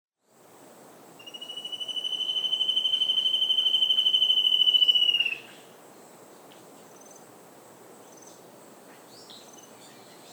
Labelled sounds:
Spot-backed Antshrike (Hypoedaleus guttatus)
- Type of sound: song
- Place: Ubatuba, SP. Folha Seca, Brazil
- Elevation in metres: 10
- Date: 2010-12-28 16:00